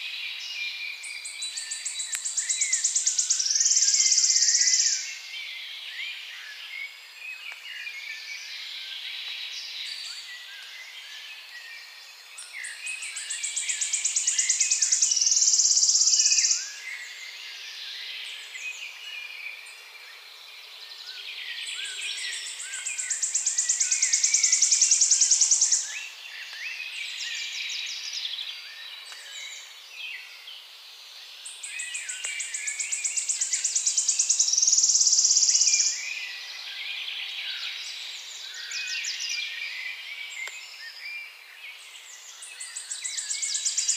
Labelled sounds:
Wood Warbler (Phylloscopus sibilatrix)
- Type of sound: song